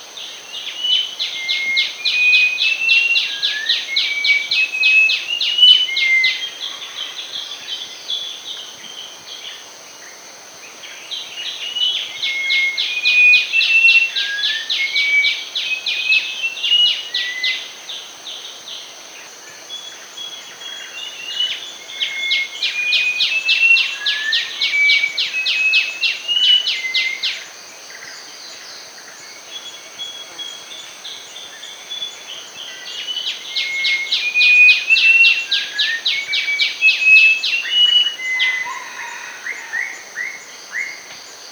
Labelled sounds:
Sooty-capped Babbler (Malacopteron affine)